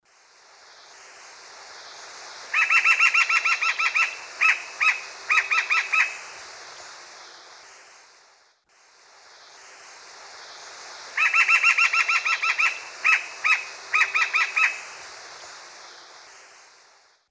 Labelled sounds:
Northern Mountain Cacique (Cacicus leucoramphus)
- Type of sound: call
- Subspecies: leucoramphus
- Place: Azuay: upper Gualaceo-Limón road, Ecuador
- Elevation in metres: 2900
- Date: 1997-11-20